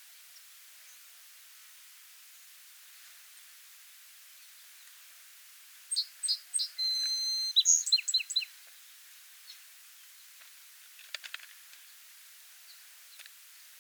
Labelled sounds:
Song Sparrow (Melospiza melodia)
- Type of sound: song